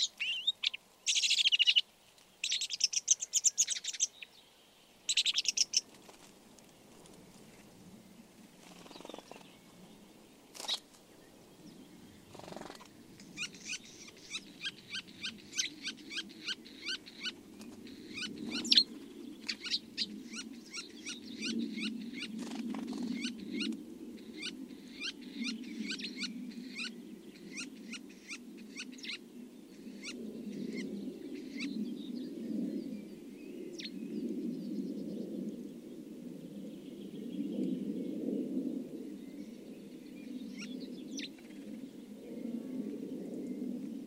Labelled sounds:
Red-backed Shrike (Lanius collurio)